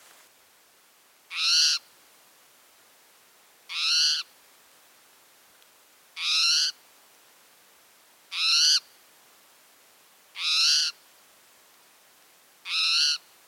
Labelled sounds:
Spotted Towhee (Pipilo maculatus)